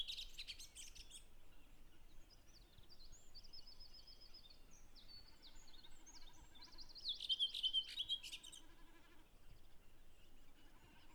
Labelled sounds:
Redwing (Turdus iliacus)
- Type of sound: song
- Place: Laugarvatn, Southern Region, Iceland
- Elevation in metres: 100
- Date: 2019-05-04 07:30